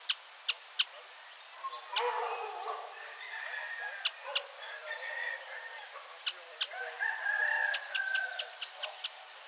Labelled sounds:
Stripe-headed Sparrow (Peucaea ruficauda)
- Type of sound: call
- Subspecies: acuminata
- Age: adult
- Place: Tres de Mayo, Emiliano Zapata, Morelos, Mexico
- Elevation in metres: 1500
- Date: 2020-11-07 07:00